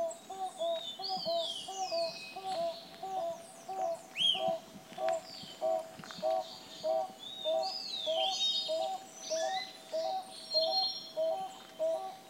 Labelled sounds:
Toucan Barbet (Semnornis ramphastinus)
- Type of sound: call